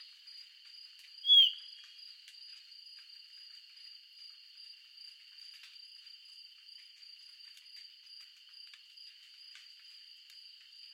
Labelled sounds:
Ochre-breasted Antpitta (Grallaricula flavirostris)
- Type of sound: song
- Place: RNA Arrierito Antioqueño, Anorí, Antioquia, Colombia
- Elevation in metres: 1800
- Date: 2017-01-04 06:30